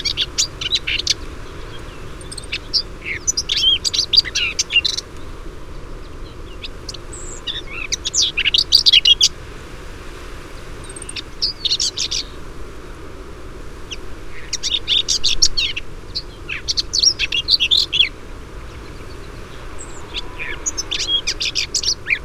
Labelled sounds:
Common Whitethroat (Curruca communis)
- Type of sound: song